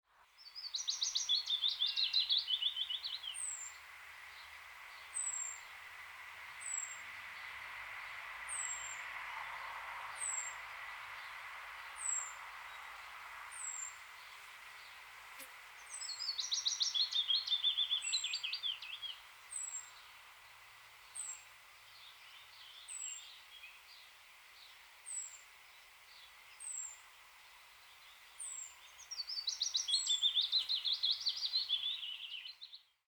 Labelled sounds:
Eurasian Blackcap (Sylvia atricapilla)
- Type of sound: call, imitation
- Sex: male
- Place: Mława (near Mlawa), Mława County, Masovian Voivodeship, Poland
- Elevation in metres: 140
- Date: 2014-06-16 13:00
- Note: Mimicry example. Habitat: garden in the suburbs